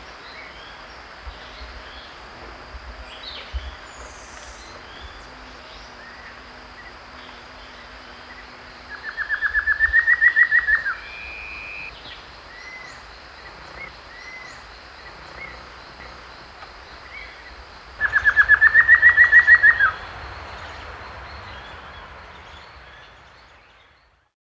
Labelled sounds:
Rusty-breasted Antpitta (Grallaricula ferrugineipectus)
- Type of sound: song